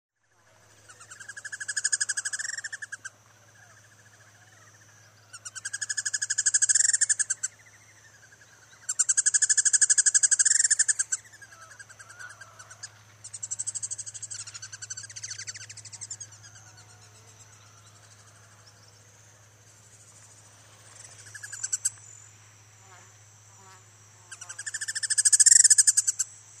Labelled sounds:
Green-tailed Goldenthroat (Polytmus theresiae)
- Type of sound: song
- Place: Sabanitas, Inirida, Guainia, Colombia
- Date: 2021-11-22 17:30